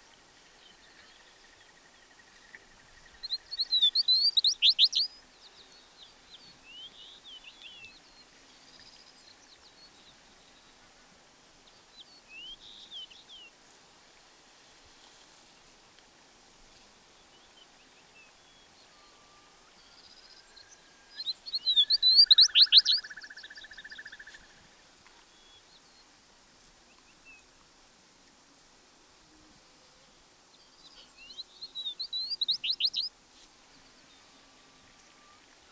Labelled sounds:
Smith's Longspur (Calcarius pictus)
- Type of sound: song